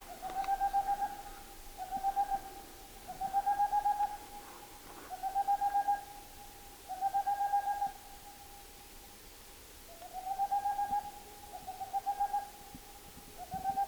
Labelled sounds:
Boreal Owl (Aegolius funereus)
- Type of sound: call, song
- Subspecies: funereus
- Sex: male
- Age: adult
- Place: Baden-Württemberg (near Neufra), Tübingen, Baden-Württemberg, Germany
- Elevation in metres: 850
- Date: 2017-03-12 20:00